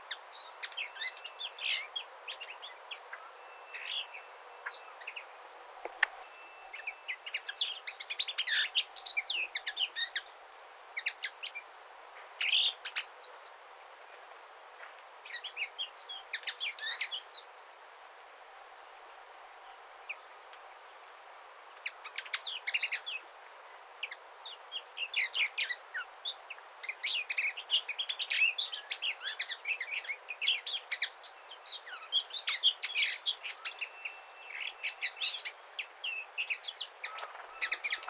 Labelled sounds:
Common Linnet (Linaria cannabina)
- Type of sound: song